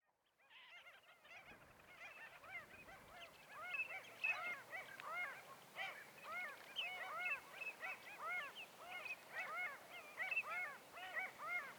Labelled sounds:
White-backed Stilt (Himantopus melanurus)
- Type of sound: call
- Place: Laguna Batuco, Región Metropolitana, Chile
- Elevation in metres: 480
- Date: 2022-03-27 21:00